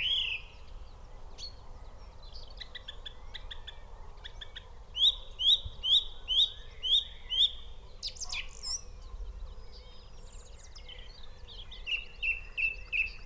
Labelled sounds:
Song Thrush (Turdus philomelos)
- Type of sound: song